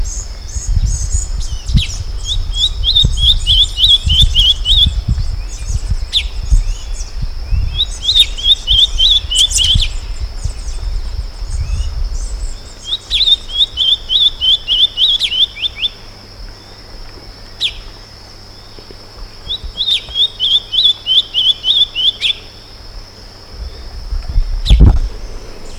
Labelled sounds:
Olive-crowned Yellowthroat (Geothlypis semiflava)
- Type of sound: song
- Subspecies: icteronotus
- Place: Bilsa Biological Station, Mache-Chindul mountains, Esmeraldas province, Ecuador
- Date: 2002-09-09 06:15
- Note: Perch height 3 m. Distance to mike: 8 m. series of songs given by single male. Habitat: Evergreen foothill forest. Ref: EC05A430